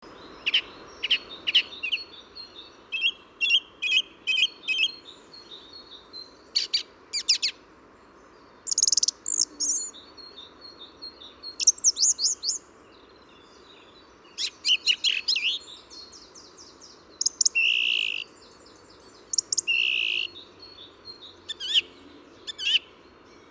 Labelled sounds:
Song Thrush (Turdus philomelos)
- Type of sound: song
- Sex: male
- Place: Bois de Vincennes, Paris, Île-de-France, France
- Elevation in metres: 60
- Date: 2020-02-14 08:00